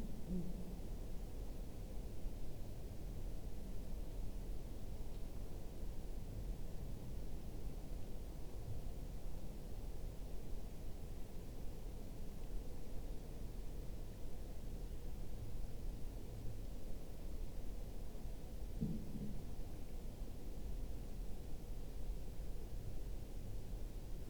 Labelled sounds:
Great Grey Owl (Strix nebulosa)
- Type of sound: song